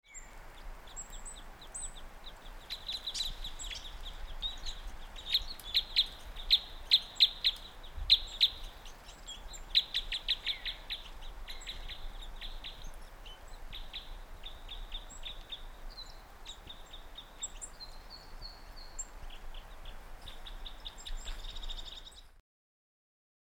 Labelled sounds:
Red Crossbill (Loxia curvirostra)
- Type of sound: chitter call, flight call
- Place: Gmina Lipowiec Kościelny, mławski, mazowieckie, Poland
- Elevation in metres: 170
- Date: 2017-02-26 09:00